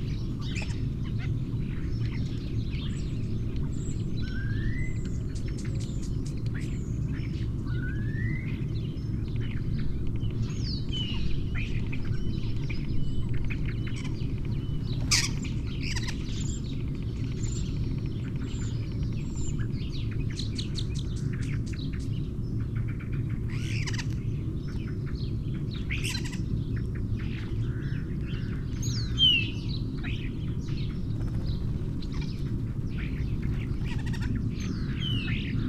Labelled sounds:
Common Starling (Sturnus vulgaris)